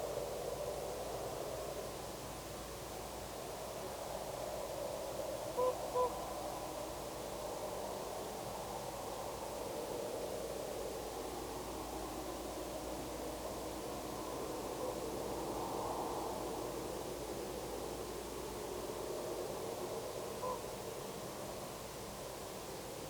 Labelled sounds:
Whooper Swan (Cygnus cygnus)